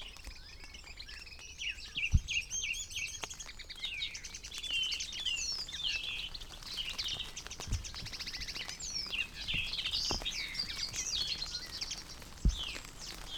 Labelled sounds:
Common Linnet (Linaria cannabina)
- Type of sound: song